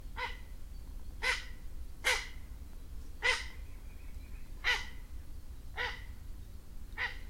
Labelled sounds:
Crested Caracara (Caracara plancus)
- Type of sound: call
- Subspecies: plancus
- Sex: male
- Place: Botucatu, São Paulo, Brazil
- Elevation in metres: 850
- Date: 2018-08-12 10:00